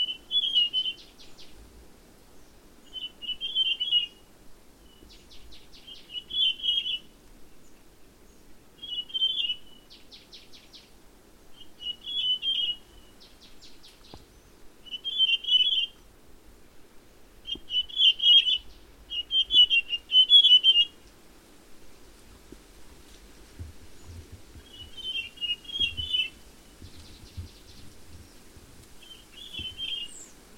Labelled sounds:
Archer's Ground Robin (Cossypha archeri)
- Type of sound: song